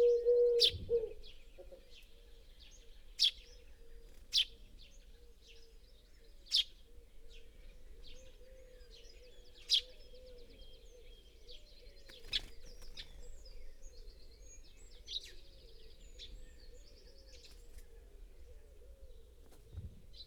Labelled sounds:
Eurasian Tree Sparrow (Passer montanus)
- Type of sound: call